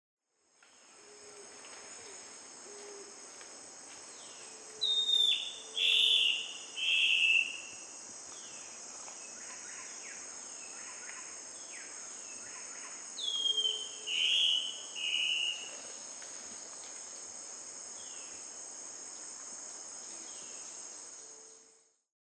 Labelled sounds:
Black-spotted Bare-eye (Phlegopsis nigromaculata)
- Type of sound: song
- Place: Sinop, Mato Grosso, Brazil
- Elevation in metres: 360
- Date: 2016-08-01 15:30